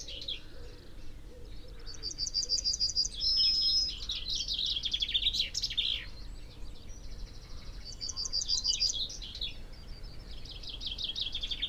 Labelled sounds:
Common Whitethroat (Curruca communis)
- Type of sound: song